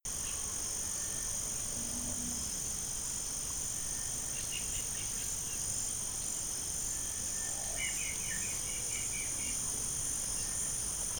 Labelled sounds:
Cinereous Tinamou (Crypturellus cinereus)
- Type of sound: song
- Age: adult
- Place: Araguaína, Tocantins Chácara do Pedro Araujo, Brazil
- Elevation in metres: 220
- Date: 2023-07-11 9:25
- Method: in the hand